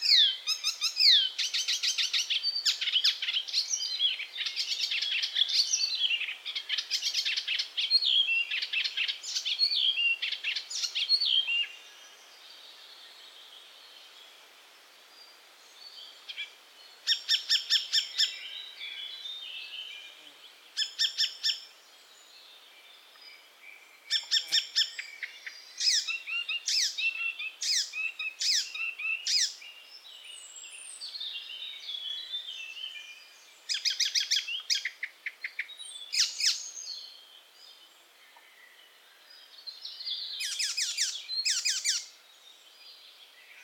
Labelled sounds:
Icterine Warbler (Hippolais icterina)
- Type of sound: song